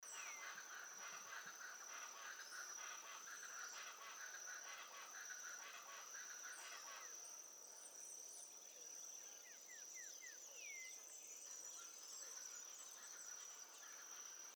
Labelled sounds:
Speckled Chachalaca (Ortalis guttata)
- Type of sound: call
- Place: Manu, Manu, Madre de Dios, Peru
- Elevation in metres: 500
- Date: 2017-10-24 05:30